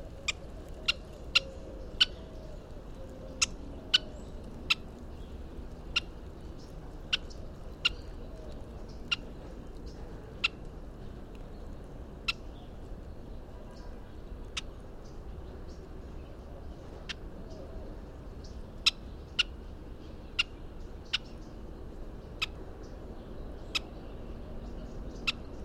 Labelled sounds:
Western Kingbird (Tyrannus verticalis)
- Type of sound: call